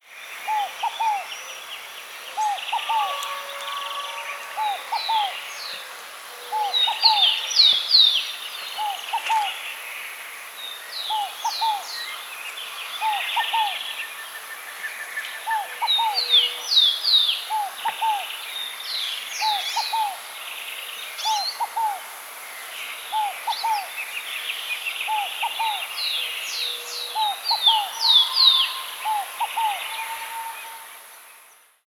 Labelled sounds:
Scaled Dove (Columbina squammata)
- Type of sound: song
- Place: Fachinal, departamento Capital, Misiones, Argentina
- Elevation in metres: 170
- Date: 2020-10-17 11:30
- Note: Un individuo vocalizando en cercanías a un arroyo. Área de transición, ambiente rural dentro de un valle con selva serrana, en galería y mogotes de selva con Urunday (A. balansae)